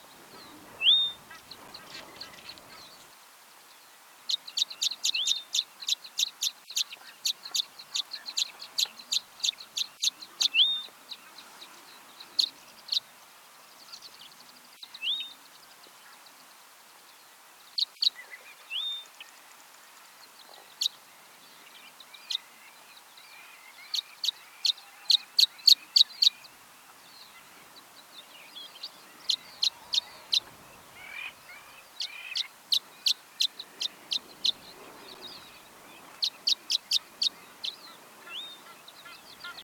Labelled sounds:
Long-tailed Widowbird (Euplectes progne)